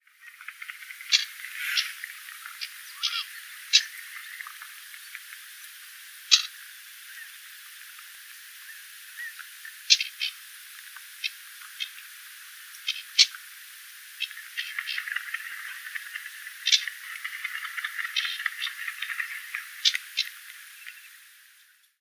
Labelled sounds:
Eurasian Reed Warbler (Acrocephalus scirpaceus)
- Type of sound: call
- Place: Vorarlberger Rheindelta, Austria
- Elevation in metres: 400
- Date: 2015-09-20 14:00